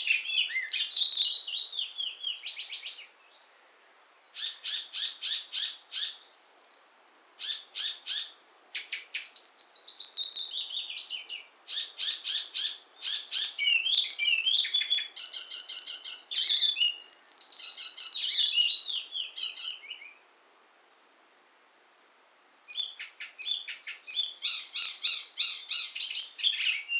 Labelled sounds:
Icterine Warbler (Hippolais icterina)